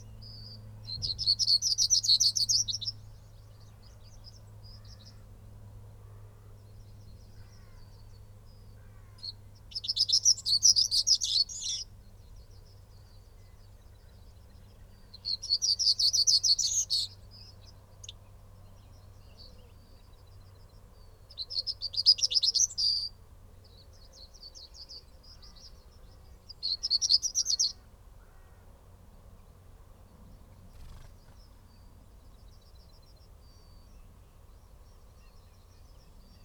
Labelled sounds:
Yellowhammer (Emberiza citrinella)
- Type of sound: song